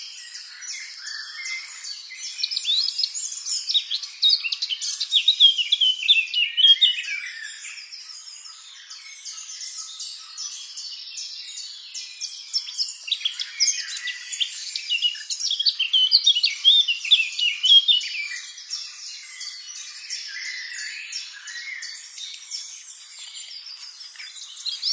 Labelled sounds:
Eurasian Blackcap (Sylvia atricapilla)
- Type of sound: song